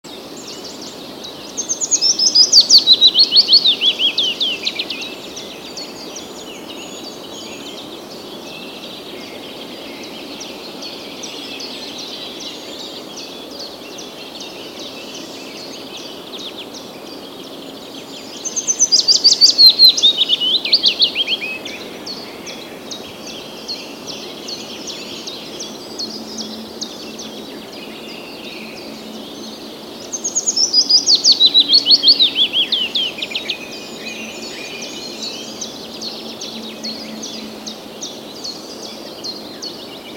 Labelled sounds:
Willow Warbler (Phylloscopus trochilus)
- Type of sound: song
- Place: Augsburg, Siebentischwald, Siebenbrunner Quellflur, Germany
- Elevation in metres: 498
- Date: 2011-06-16
- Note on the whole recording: Bird in a treetop in a source vegetation